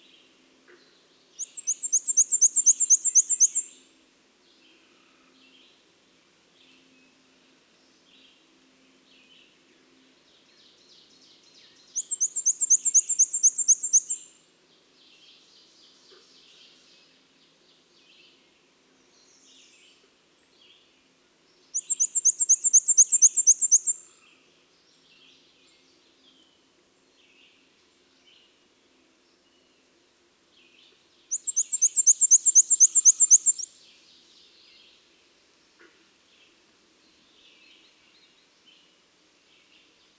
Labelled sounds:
Black-and-white Warbler (Mniotilta varia)
- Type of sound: song
- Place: Ice Age Trail, Walworth County, Wisconsin, United States
- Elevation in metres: 260
- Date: 2012-05-19 06:00